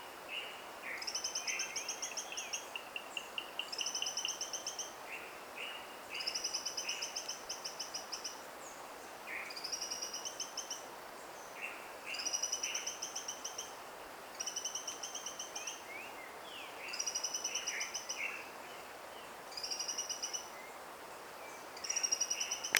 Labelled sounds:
Drab-breasted Bamboo Tyrant (Hemitriccus diops)